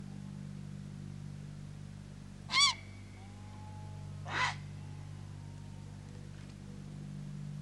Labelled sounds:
Grey Heron (Ardea cinerea)
- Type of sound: nocturnal flight call
- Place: Ballyvoge, Cork, County Cork, Ireland
- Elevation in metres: 50
- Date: 2022-05-30 02:00